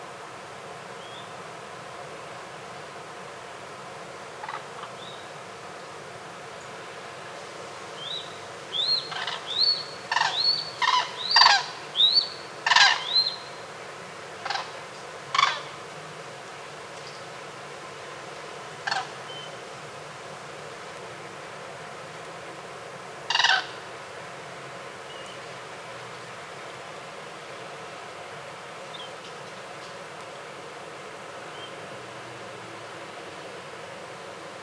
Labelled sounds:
Common Crane (Grus grus)
- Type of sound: nocturnal flight call
- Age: adult, juvenile
- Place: Montpellier, Hérault, Occitanie, France
- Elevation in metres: 40
- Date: 2023-11-09 00:45